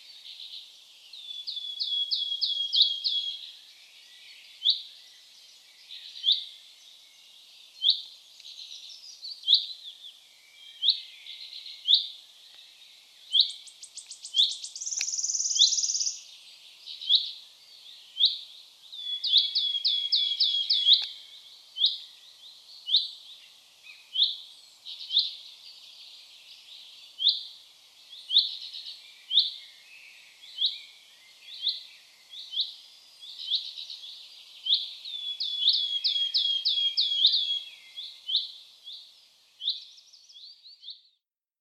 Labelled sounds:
Wood Warbler (Phylloscopus sibilatrix)
- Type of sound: song